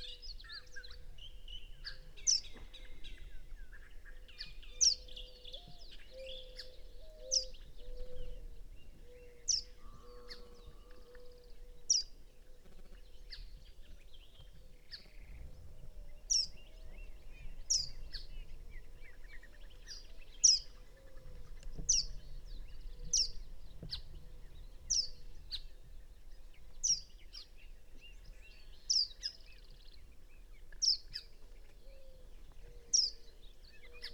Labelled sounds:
Verdin (Auriparus flaviceps)
- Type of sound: call